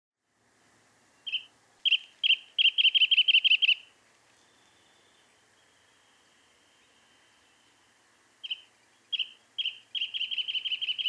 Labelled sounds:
Wrentit (Chamaea fasciata)
- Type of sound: song
- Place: Sheephead Mt Rd by I-8 rest area, N of Buckman Springs Rd, Cleveland National Forest, San Diego Co, California, United States
- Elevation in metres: 1400
- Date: 2015-05-02 07:16
- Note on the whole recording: on steep chaparral covered mountain side